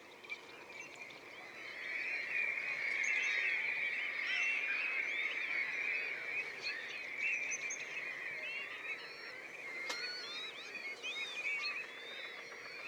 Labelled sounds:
Eurasian Teal (Anas crecca)